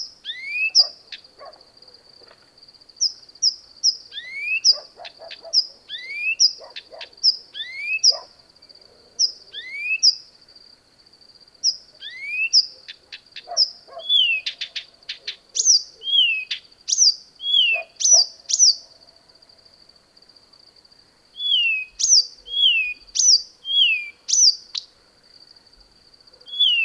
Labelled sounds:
Blyth's Reed Warbler (Acrocephalus dumetorum)
- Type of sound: song